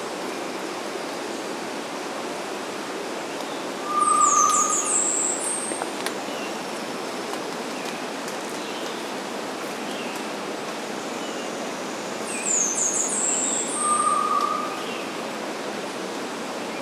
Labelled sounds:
Grey Tinamou (Tinamus tao)
- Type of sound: song